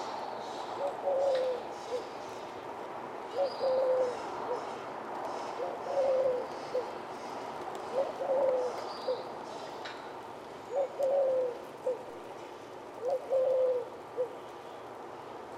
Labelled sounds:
Eurasian Collared Dove (Streptopelia decaocto)